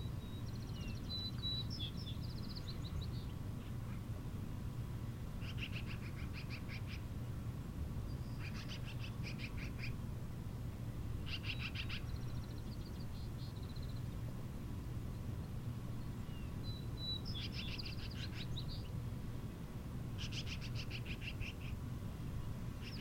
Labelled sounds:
Black-billed Magpie (Pica hudsonia)
- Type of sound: call